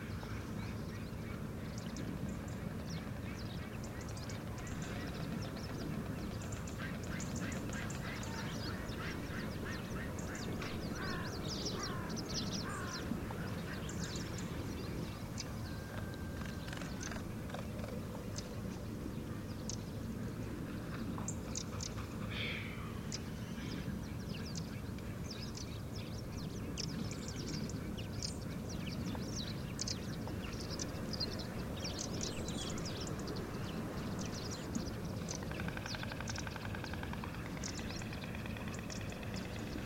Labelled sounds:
White Stork (Ciconia ciconia)
- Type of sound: song
- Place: Versailleux, Ain, Auvergne-Rhône-Alpes, France
- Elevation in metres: 280
- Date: 2018-11-03 17:30
- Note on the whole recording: En fin de séquence les claquements de bec plus forts